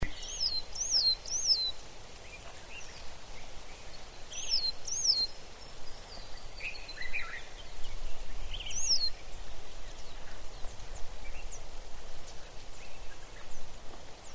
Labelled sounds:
Golden-breasted Bunting (Emberiza flaviventris)
- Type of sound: song
- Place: Tent with a view' lodge, Saadani, Tanzania
- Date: 2008-01-06